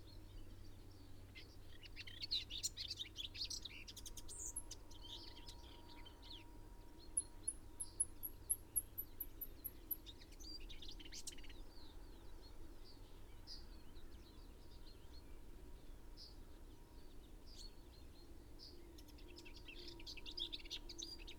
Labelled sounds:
Lesser Whitethroat (Curruca curruca)
- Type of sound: song